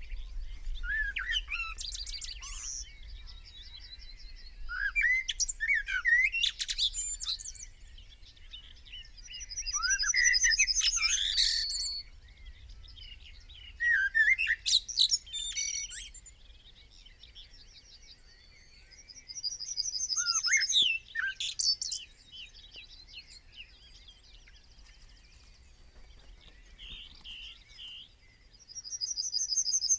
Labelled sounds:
Yellowhammer (Emberiza citrinella)